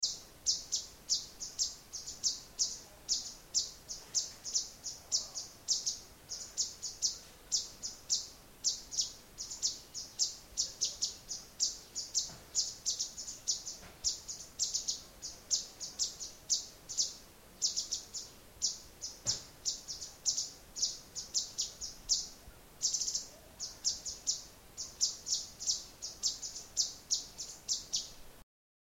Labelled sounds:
Grey-headed Canary-flycatcher (Culicicapa ceylonensis)
- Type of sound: call
- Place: Dehradun, Dehradun, Uttarakhand, India
- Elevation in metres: 600
- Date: 2013-01-02 11:00